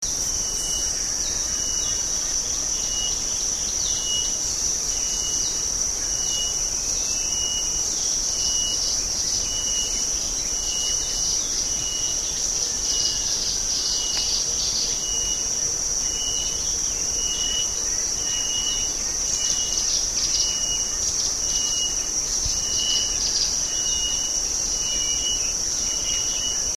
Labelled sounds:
Black-faced Rufous Warbler (Bathmocercus rufus)
- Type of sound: song
- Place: Kakamega Forest Reserve, Kenya
- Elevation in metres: 1600
- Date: 2012-04-07